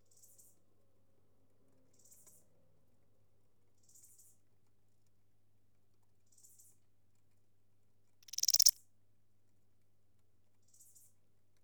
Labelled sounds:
Zapatero's Saddle Bush-cricket (Albarracinia zapaterii)
- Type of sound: calling song